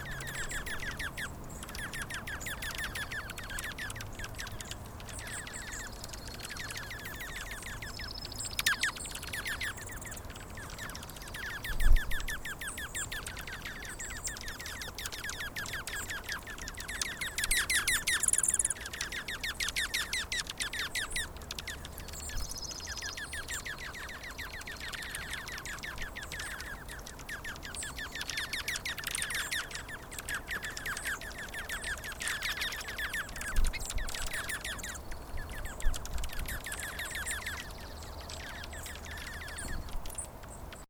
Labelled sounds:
Dark-eyed Junco (Junco hyemalis)